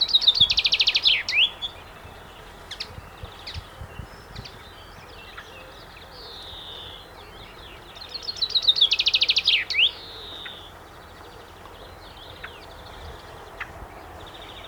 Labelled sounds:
Common Chaffinch (Fringilla coelebs)
- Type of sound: song
- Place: Gedser, Kroghage, Denmark
- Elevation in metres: 4
- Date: 2014-06-25 06:25